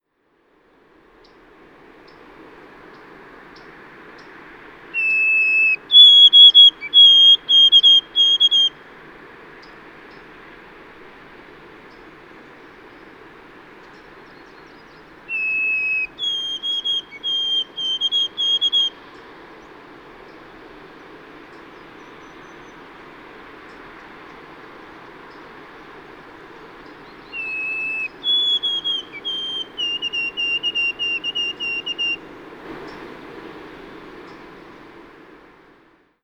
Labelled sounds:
White-throated Sparrow (Zonotrichia albicollis)
- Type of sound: song
- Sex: male
- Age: adult
- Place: Pouch Cove Line, Newfoundland and Labrador, Canada
- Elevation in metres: 80
- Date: 2010-05-10 09:07